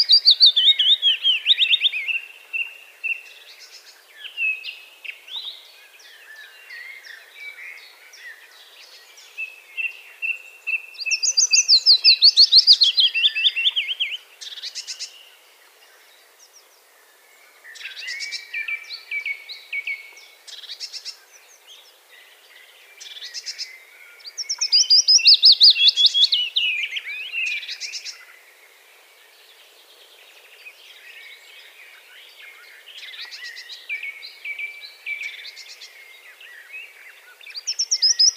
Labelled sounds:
Willow Warbler (Phylloscopus trochilus)
- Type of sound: song